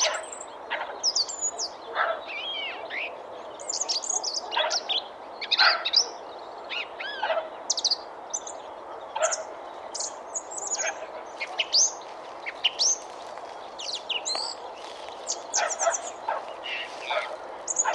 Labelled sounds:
Song Thrush (Turdus philomelos)